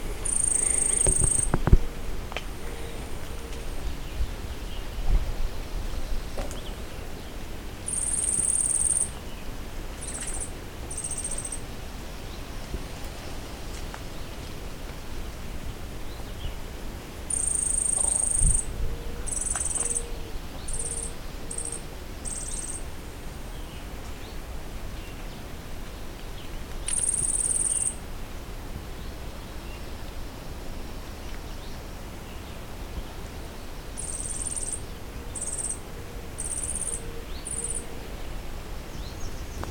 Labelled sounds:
Yellow-faced Grassquit (Tiaris olivaceus)
- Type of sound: song
- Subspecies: olivaceus
- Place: Cayman Islands, Grand Cayman, Queen Elizabeth II Botanical Gardens, United Kingdom
- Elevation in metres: 10
- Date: 2014-04-14 13:30